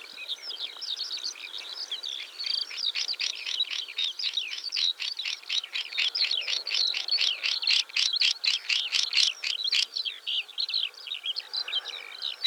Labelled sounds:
Swinhoe's Snipe (Gallinago megala)
- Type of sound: song